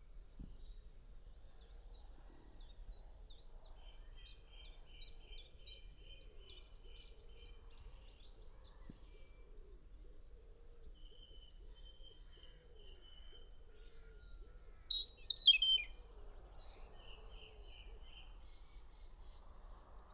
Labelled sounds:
European Robin (Erithacus rubecula)
- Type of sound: song